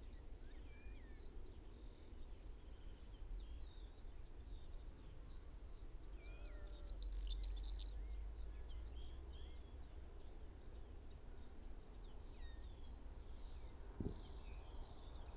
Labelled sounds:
Corn Bunting (Emberiza calandra)
- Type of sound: song